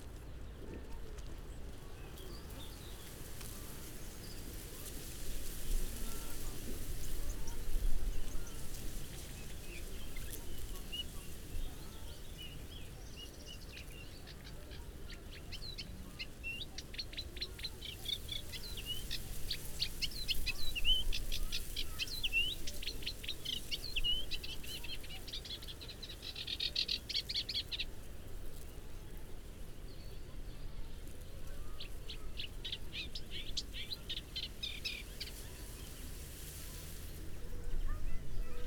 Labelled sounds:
Eurasian Reed Warbler (Acrocephalus scirpaceus)
- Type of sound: song